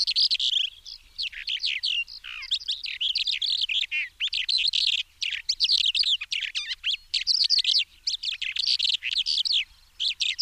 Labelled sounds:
Calandra Lark (Melanocorypha calandra)
- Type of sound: song